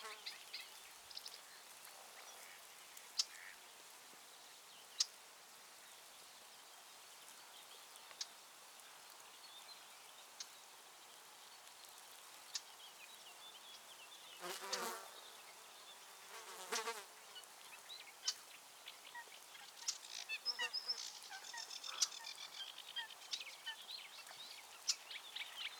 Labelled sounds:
Sedge Warbler (Acrocephalus schoenobaenus)
- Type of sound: call